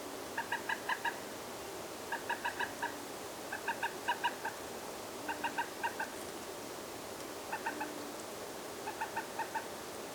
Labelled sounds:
Common Moorhen (Gallinula chloropus)
- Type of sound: nocturnal flight call
- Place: Chassey, Côte-d'Or, Bourgogne-Franche-Comté, France
- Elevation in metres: 340
- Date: 2023-04-10 00:36